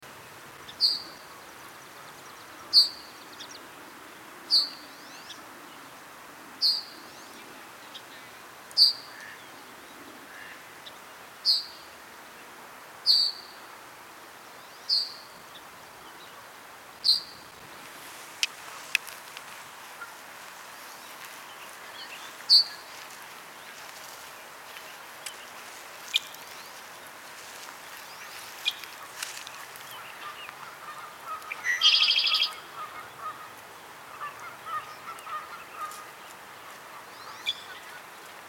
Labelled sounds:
Red-winged Blackbird (Agelaius phoeniceus)
- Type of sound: call, song
- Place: Powderhorn Park, Minneapolis, Hennepin, Minnesota, United States
- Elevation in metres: 260
- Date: 2014-05-07 09:16
- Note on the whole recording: Slightly unusual call type followed by several songs. Significant high-pass filtering for urban noise / construction sounds. Recorded with internal microphone of Olympus LS-10S